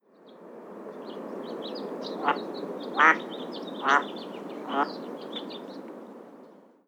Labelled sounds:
Cinnamon Teal (Spatula cyanoptera)
- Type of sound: call
- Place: Oso Flaco Lake, Nipomo, California, United States
- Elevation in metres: 0
- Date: 2020-08-25 8:50